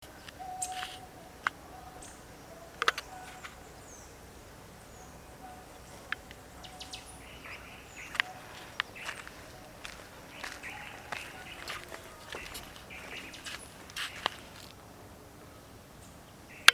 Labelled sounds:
Buffy-fronted Seedeater (Sporophila frontalis)
- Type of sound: song
- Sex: male
- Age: adult
- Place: São Francisco do Sul, São Francisco do Sul, State of Santa Catarina, Brazil
- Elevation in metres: 10
- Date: 2013-04-05 11:00